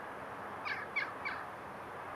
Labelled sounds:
Western Jackdaw (Coloeus monedula)
- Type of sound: flight call
- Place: Saint-Rambert-d'Albon, Drôme, Auvergne-Rhône-Alpes, France
- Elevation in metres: 160
- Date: 2021-09-12 10:00